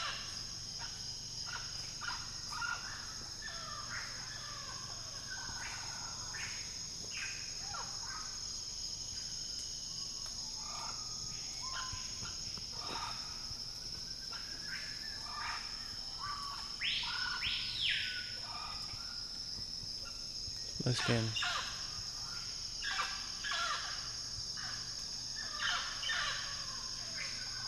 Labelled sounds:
Southern Mealy Amazon (Amazona farinosa)